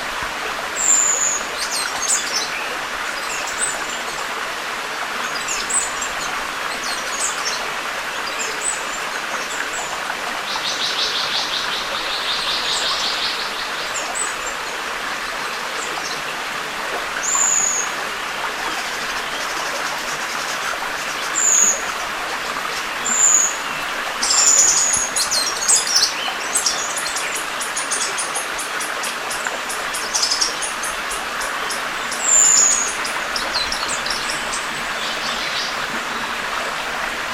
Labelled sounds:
Sri Lanka Whistling Thrush (Myophonus blighi)